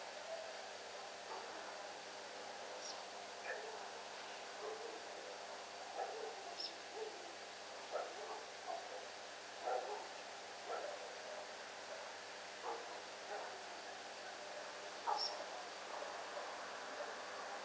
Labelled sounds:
Eurasian Woodcock (Scolopax rusticola)
- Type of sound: flight call, nocturnal flight call
- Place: Aljarafe (near Sanlúcar la Mayor), Sevilla, Andalucía, Spain
- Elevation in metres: 140
- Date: 2024-03-20 23:58
- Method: in the hand